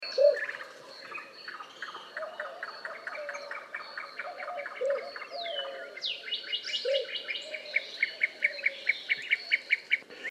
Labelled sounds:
Yellow-billed Cuckoo (Coccyzus americanus)
- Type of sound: call
- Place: Arroyo Uvalama, Álamos, Sonora, Mexico
- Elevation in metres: 400
- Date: 2019-07-27 05:56
- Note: a.k.a. C. a. occidentalis